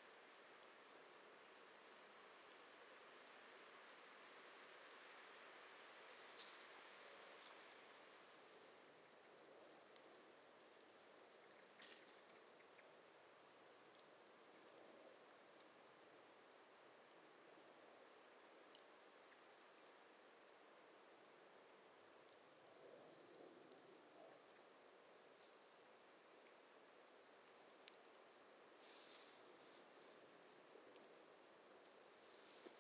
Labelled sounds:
Hazel Grouse (Tetrastes bonasia)
- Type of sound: song